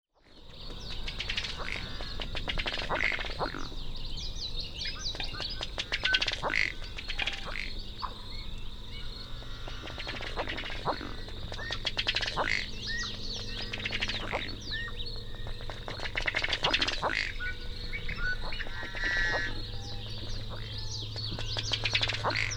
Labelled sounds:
Ruddy Duck (Oxyura jamaicensis)
- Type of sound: song
- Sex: male
- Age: adult
- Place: Pintail Lake, Show Low, Navajo County, Arizona, United States
- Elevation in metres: 1900
- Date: 2020-06-02 03:50
- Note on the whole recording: Male Ruddy Ducks displaying in lake during pre-dawn darkness. Between 10-50m away behind cattails. Zoom H5+Telinga MK2+22" Parabola